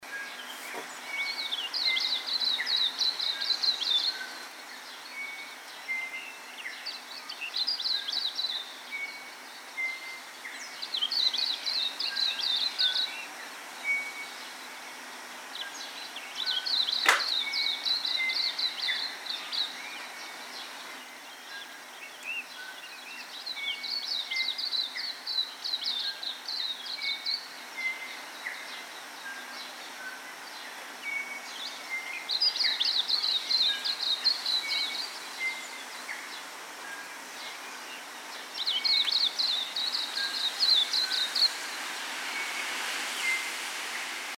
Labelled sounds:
Silvereye (Zosterops lateralis)
- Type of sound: song
- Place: Ohakune, Ruapehu District, Manawatu-Wanganui, New Zealand
- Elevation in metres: 600
- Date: 2014-11-15 05:30
- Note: Natural dawn song from a bird in exotic plantings around hotel